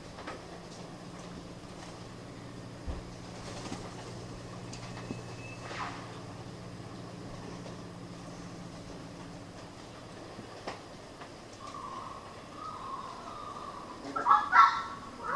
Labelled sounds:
Orange-footed Scrubfowl (Megapodius reinwardt)
- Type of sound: call